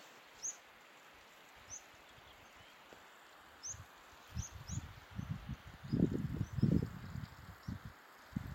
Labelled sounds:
Water Pipit (Anthus spinoletta)
- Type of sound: call
- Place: Corte, Haute-Corse, Corse, France
- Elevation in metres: 1700
- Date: 2019-05-16 13:00